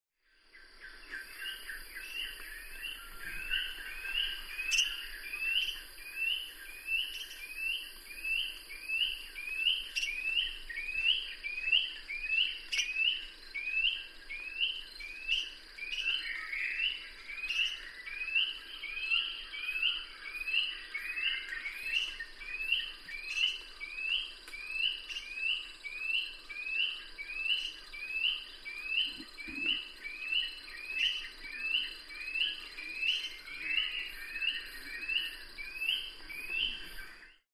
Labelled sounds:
Olive-green Camaroptera (Camaroptera chloronota)
- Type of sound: song
- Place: Buhoma, Bwindi Impenetrable Forest, Uganda
- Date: 2022-06-25 10:00
- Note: Song variant